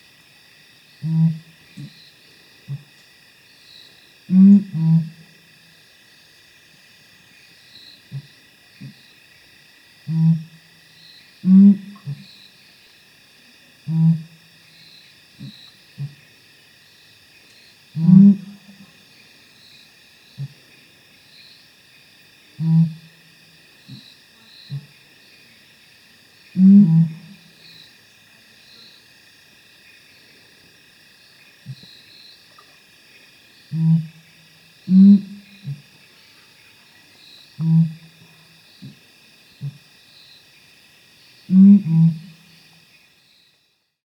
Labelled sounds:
Pel's Fishing Owl (Scotopelia peli)